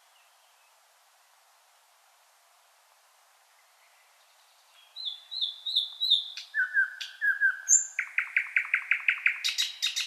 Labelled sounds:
Thrush Nightingale (Luscinia luscinia)
- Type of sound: song